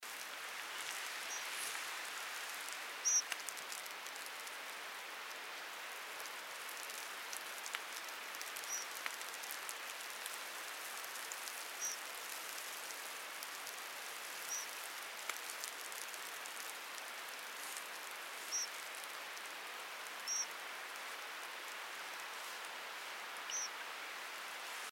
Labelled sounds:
Dunnock (Prunella modularis)
- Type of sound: call
- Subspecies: mabbotti
- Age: adult
- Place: El Barco de Ávila - Piedrahíta (Alto Tormes y Valle del Corneja) (near Navarredonda de Gredos), Ávila, Castile and León, Spain
- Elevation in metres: 1500
- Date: 2022-04-05 15:37